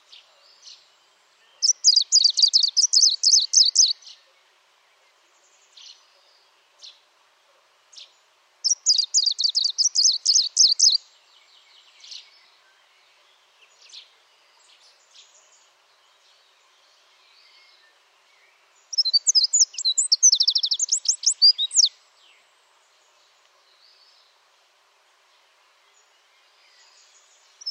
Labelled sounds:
Greenish Warbler (Phylloscopus trochiloides)